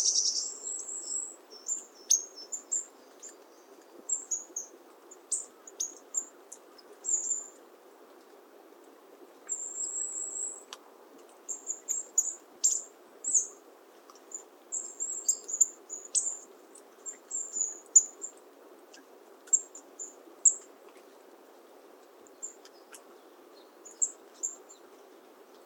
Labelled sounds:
Common Firecrest (Regulus ignicapilla)